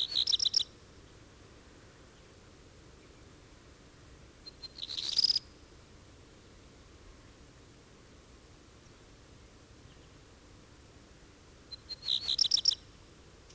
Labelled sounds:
Black Redstart (Phoenicurus ochruros)
- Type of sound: song